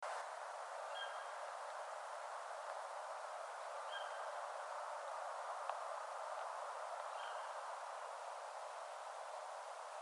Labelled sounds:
Tawny Owl (Strix aluco)
- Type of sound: call
- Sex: female
- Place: Augsburg, Siebenbrunn-Süd north, Germany
- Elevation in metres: 500
- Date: 2016-09-12 05:00
- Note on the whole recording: "of 2 owls" -in mixed forest - sound was trapped - strong to hear from: 6:54-end